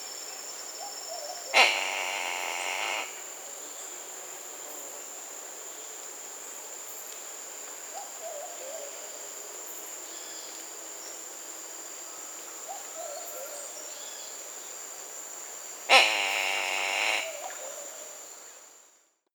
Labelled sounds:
Black-collared Hawk (Busarellus nigricollis)
- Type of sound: call
- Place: Reserva Natural Palmarí, Rio Javarí, AM, Brazil
- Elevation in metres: 80
- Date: 2020-10-04 08:30